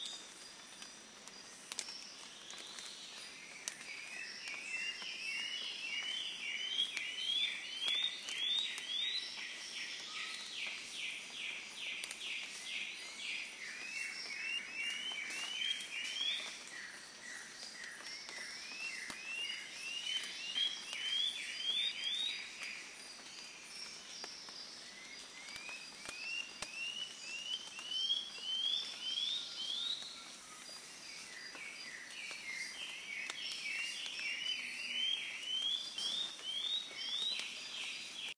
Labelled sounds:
Common Scale-backed Antbird (Willisornis poecilinotus)